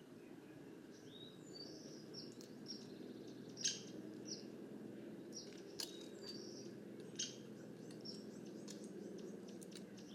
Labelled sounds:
Ladder-backed Woodpecker (Dryobates scalaris)